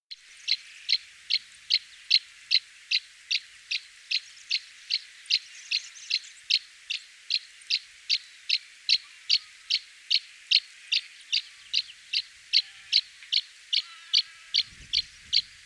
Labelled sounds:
Jalca Tapaculo (Scytalopus frankeae)
- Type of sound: song
- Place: Apaya-Andamarca road, Junín, Peru
- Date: 2008-08-06 09:00
- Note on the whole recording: ID certainty 100%. (Archiv. tape 538 side A track 42 seq. A)